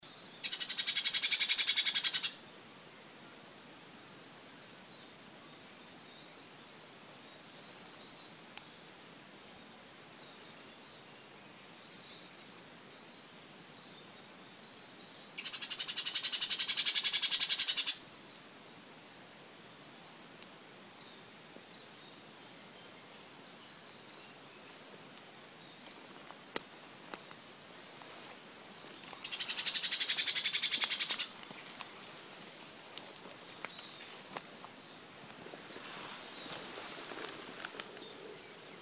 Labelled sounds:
Rufous Scrubbird (Atrichornis rufescens)
- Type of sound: Chatter
- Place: Lamington NP, Australia
- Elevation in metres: 900
- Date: 2011-10-05 07:30
- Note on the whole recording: Recording made with iPhone 3GS